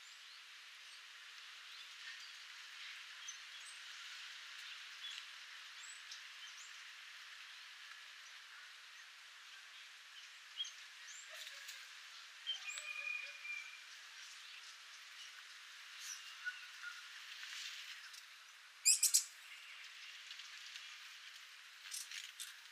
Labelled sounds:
Violet-crowned Hummingbird (Leucolia violiceps)